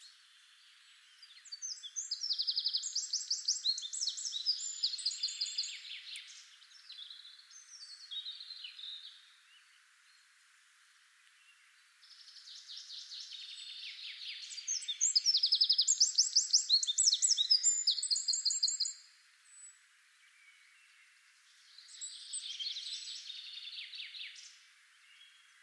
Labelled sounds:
Eurasian Wren (Troglodytes troglodytes)
- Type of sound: song
- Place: Laajalahti, Espoo, Uusimaa, Finland
- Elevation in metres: 20
- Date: 2016-04-29 12:37